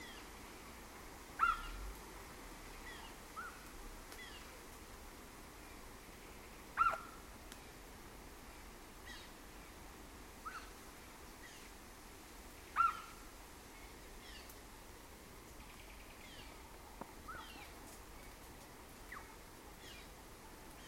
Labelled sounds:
Cuban Pygmy Owl (Glaucidium siju)
- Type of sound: song
- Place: Reserva de Fauna Bermejas, E of Playa Giron, Cienfuegos, Cuba
- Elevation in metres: 5
- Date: 2010-12-10 09:54
- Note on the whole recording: with second bird responding in distance